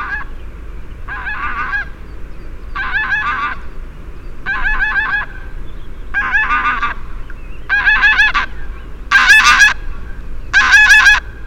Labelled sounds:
Eurasian Curlew (Numenius arquata)